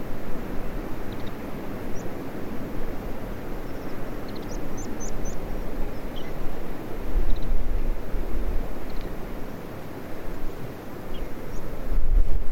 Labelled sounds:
Lapland Longspur (Calcarius lapponicus)
- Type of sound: flight call
- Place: Kapittelduin, Hoek van Holland, Netherlands
- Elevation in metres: 10
- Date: 2021-10-07 07:49